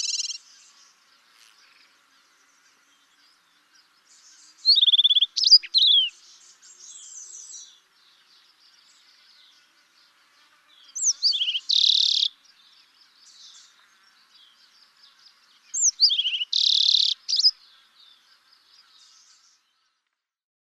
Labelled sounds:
Streaky-headed Seedeater (Crithagra gularis)
- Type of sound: song